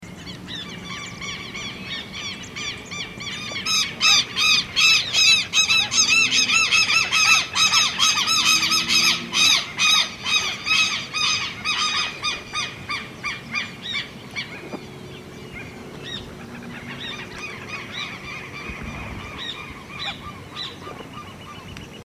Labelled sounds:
Southern Lapwing (Vanellus chilensis)
- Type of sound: song
- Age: adult
- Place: Trilha do Talha-Mar, PARNA Lagoa do Peixe, Tavares, Rio Grande do Sul, Brazil
- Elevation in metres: 0
- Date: 2019-11-21 07:00